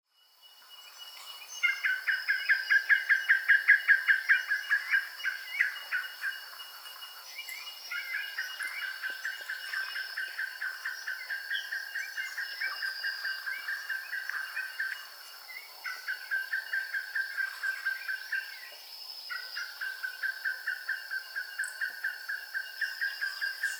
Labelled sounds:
Yellow-whiskered Greenbul (Eurillas latirostris)
- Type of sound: call
- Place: Buhoma, Bwindi Impenetrable Forest, Uganda
- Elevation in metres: 1500
- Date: 2015-03-01 10:30